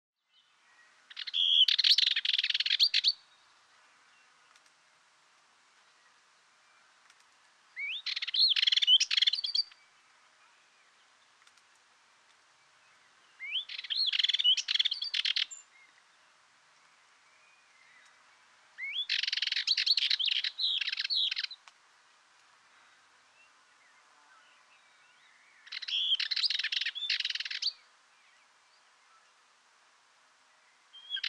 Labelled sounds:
Dartford Warbler (Curruca undata)
- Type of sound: song
- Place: São Lourenço, Setúbal, Setúbal, Portugal
- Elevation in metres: 320
- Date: 2018-05-02 17:00